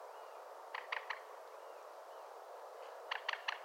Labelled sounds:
Common Moorhen (Gallinula chloropus)
- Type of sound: nocturnal flight call
- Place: Arrondissement de Compiègne (near Candor), Oise, Hauts-de-France, France
- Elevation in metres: 70
- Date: 2022-03-26 04:00
- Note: Nocmig : enregistreur Zoom H5, micros omnidirectionnels (stéréo), high pass filter 1000 Hz Habitat : village, openfields, boisements SNR : 33 dB (ISO/ITU)